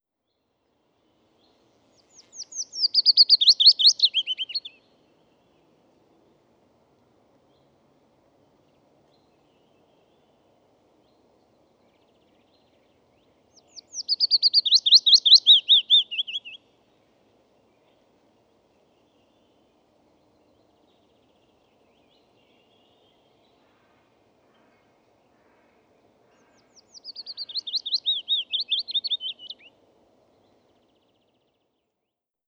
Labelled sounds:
Willow Warbler (Phylloscopus trochilus)
- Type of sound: song
- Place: Yttertavle, Umeå, Västerbottens län, Sweden
- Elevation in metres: 10
- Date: 2021-05-19 17:00